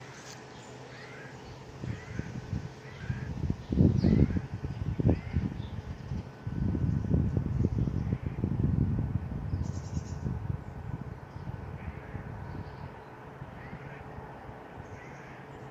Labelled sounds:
Eurasian Jay (Garrulus glandarius)
- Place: Observatorielunden (near Stockholm), Stockholm Municipality, Stockholms län, Sweden
- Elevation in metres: 40
- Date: 2023-10-08 07:30